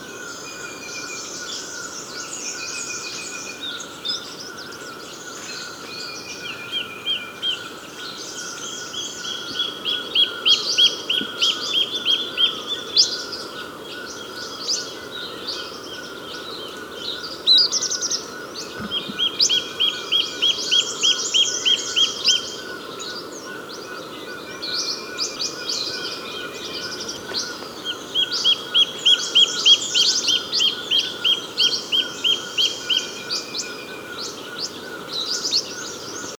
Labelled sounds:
Himalayan Cutia (Cutia nipalensis)
- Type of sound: call